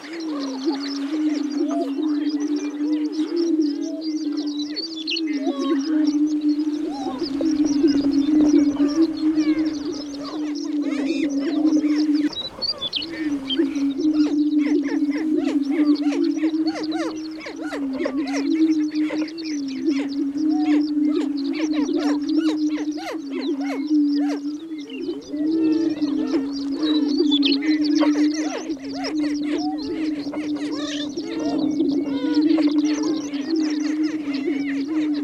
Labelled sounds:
Greater Prairie Chicken (Tympanuchus cupido)
- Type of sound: call